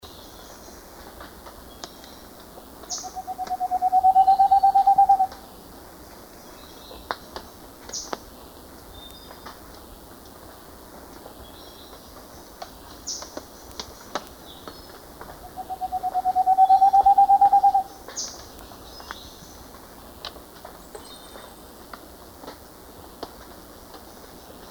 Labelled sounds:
Moustached Antpitta (Grallaria alleni)
- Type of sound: song
- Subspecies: andaquiensis
- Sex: male
- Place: Pichincha: Maquipucuna, Ecuador
- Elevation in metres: 1880
- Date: 1994-02-13